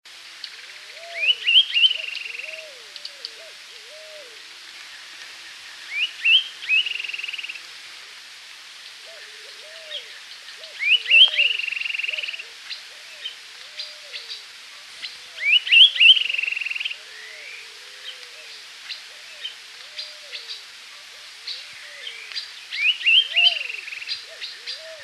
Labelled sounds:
Ashy-headed Greenlet (Hylophilus pectoralis)
- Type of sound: song
- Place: Rio Araguaia, Parque Estadual do Cantão, Pium, Tocantins, Brazil
- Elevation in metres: 175
- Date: 1999-09-25 9:20